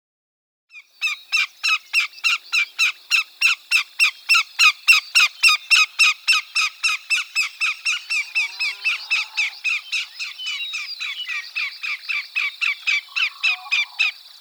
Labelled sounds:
Greater Yellowlegs (Tringa melanoleuca)
- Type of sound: alarm call, flight call
- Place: River Lakes Conservation Area near Viera, Brevard Co, Florida, United States
- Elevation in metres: 0
- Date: 2014-03-02 07:37
- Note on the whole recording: flight first 13 seconds by creek through ranch grasslands